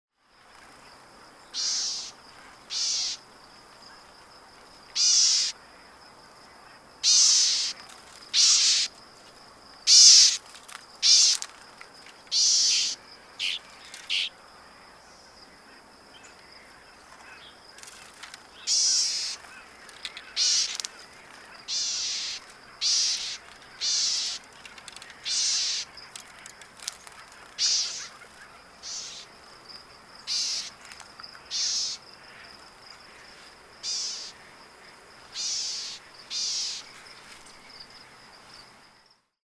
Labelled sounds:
Black-tailed Gnatcatcher (Polioptila melanura)
- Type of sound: call
- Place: Salton Sea NWR headquarters, California, United States
- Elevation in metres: -70
- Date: 2019-08-03 06:18
- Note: pair, includes different calls in interaction at 0:12.5 in recording